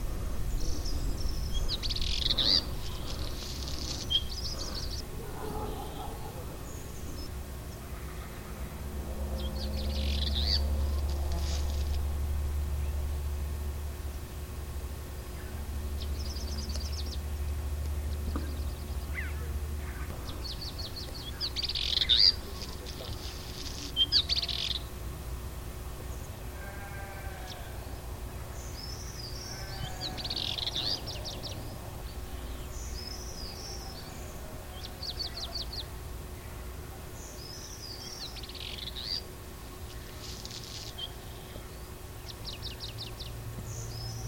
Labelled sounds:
Black Redstart (Phoenicurus ochruros)
- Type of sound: song
- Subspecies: rufiventris
- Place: Haixi, Qinghai, China
- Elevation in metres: 3300
- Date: 2014-07-05 09:30